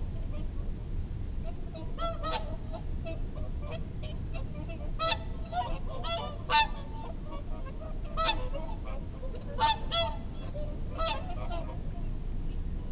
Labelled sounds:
Whooper Swan (Cygnus cygnus)